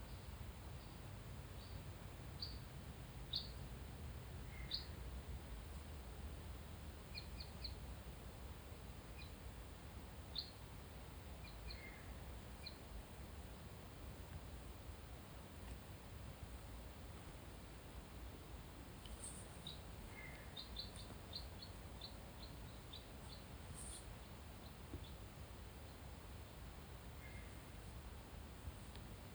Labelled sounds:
Red Crossbill (Loxia curvirostra)
- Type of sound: call
- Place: Aftonvägen, Tullinge, Stockholm, Sverige, Sweden
- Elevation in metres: 60
- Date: 2023-07-11 06:30